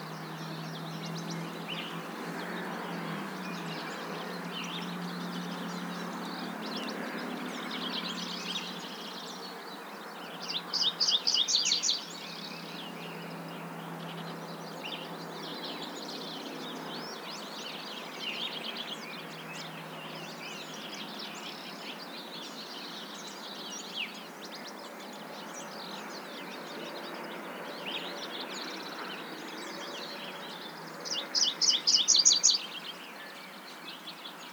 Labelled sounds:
MacGillivray's Warbler (Geothlypis tolmiei)
- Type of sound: song